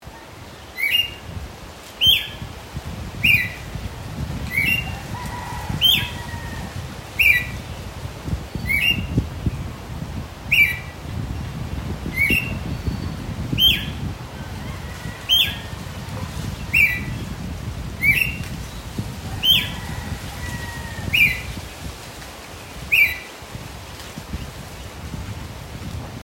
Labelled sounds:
Red-crested Cardinal (Paroaria coronata)
- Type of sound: song
- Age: adult
- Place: Koloa, Kauai County, Hawaii, United States
- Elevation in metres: 20
- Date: 2024-01-02 07:00
- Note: about 10m away in suburban neighborhood